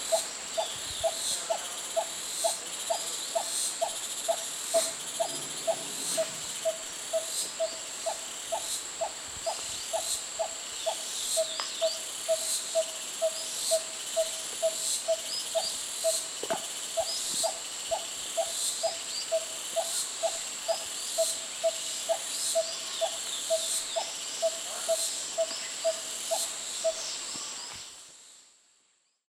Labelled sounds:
Coppersmith Barbet (Psilopogon haemacephalus)
- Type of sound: song